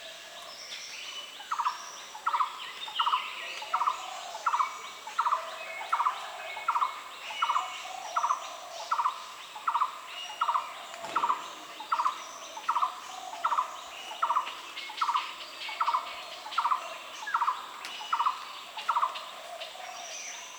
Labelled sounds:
Blue-throated Barbet (Psilopogon asiaticus)
- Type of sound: song
- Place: Chiang Dao resorts, Thailand
- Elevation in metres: 460
- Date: 2016-02-27 08:32